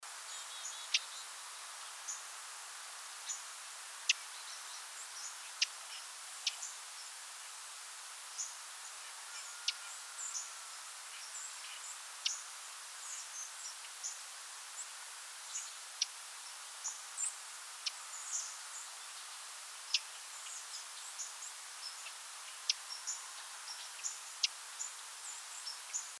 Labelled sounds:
Red Fox Sparrow (Passerella iliaca)
- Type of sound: call
- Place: Elsen's Hill, DuPage County, Illinois, United States
- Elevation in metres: 240
- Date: 2016-10-19 07:35